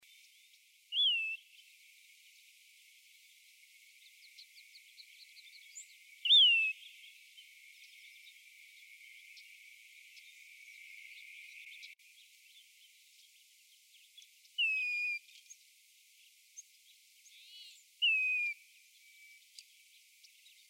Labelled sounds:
Say's Phoebe (Sayornis saya)
- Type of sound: call
- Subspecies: saya
- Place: Sweetwater River, SDNWR, San Diego County, United States
- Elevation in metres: 200
- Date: 2001-02-03 08:00